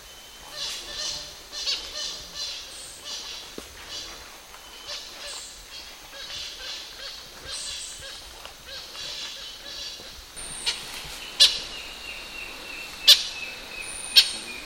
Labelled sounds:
Mindanao Hornbill (Penelopides affinis)
- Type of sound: call